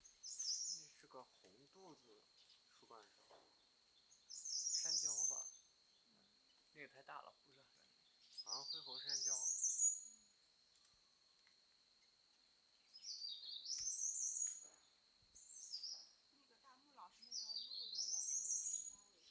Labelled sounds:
Hainan Leaf Warbler (Phylloscopus hainanus)
- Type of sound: song
- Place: Jianfengling Nature Reserve, Hainan Island, China
- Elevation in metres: 950
- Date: 2024-03-10 09:06